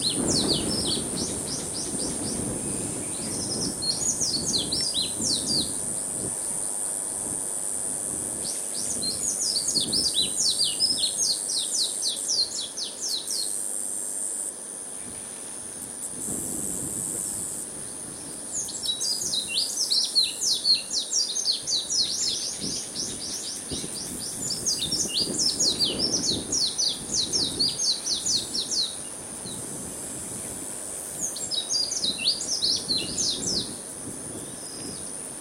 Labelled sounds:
Lowland White-eye (Zosterops meyeni)
- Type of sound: song